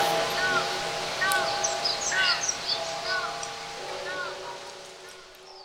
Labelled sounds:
Crested Ibis (Nipponia nippon)
- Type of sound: flight call
- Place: Dongzhai Nature Reserve, Henan Province, China
- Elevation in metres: 180
- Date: 2017-04-30 10:00